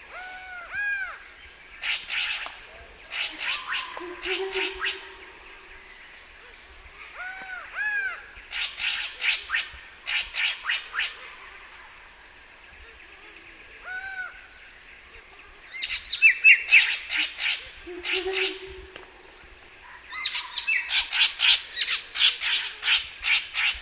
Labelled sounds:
Greater Racket-tailed Drongo (Dicrurus paradiseus)